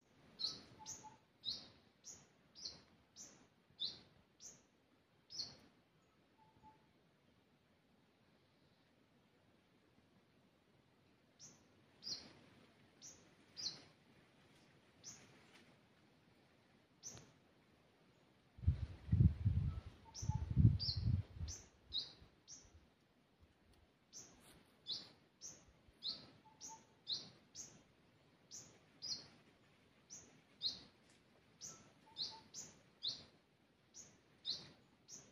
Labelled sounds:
White-tailed Crested Flycatcher (Elminia albonotata)
- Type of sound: song
- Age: adult
- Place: Ukaguru Mts, North mamiwa forest, Tanzania
- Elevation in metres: 1000
- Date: 2023-04-12 15:30